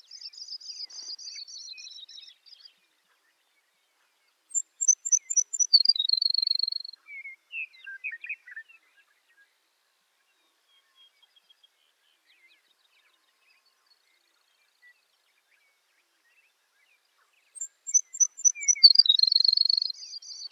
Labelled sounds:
Baird's Sparrow (Centronyx bairdii)
- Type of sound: song